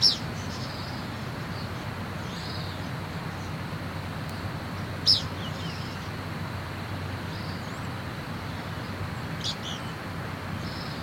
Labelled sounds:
Coopmans's Elaenia (Elaenia brachyptera)
- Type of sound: call